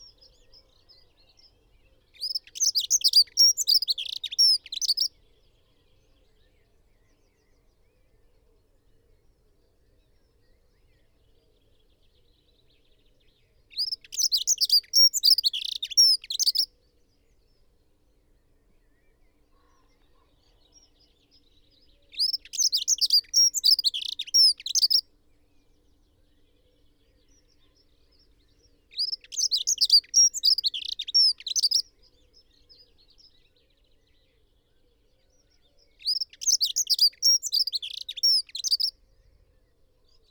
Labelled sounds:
Dunnock (Prunella modularis)
- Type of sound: song